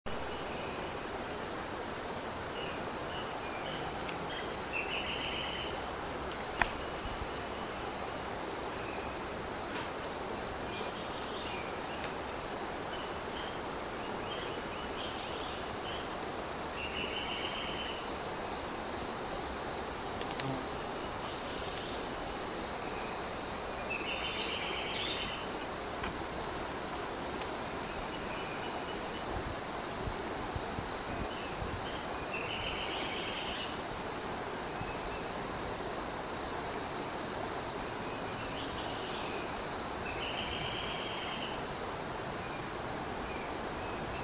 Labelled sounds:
Dusky Antbird (Cercomacroides tyrannina)
- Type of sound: song
- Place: El canon del Rio Claro, Antioquia, Colombia
- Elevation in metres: 300
- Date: 2012-09-07 06:52